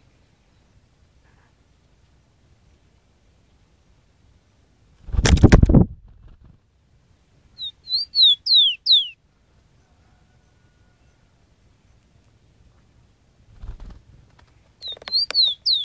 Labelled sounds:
Rufous-collared Sparrow (Zonotrichia capensis)
- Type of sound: song